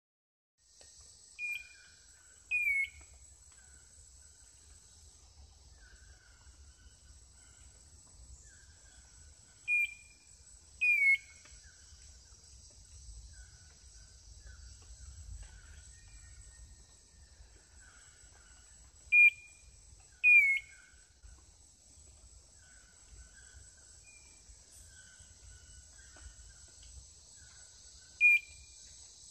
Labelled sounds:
Chestnut-backed Antbird (Poliocrania exsul)
- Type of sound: song
- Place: Pipeline Road, Soberania National Park, Panama
- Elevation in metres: 70
- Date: 2016-07-25 10:31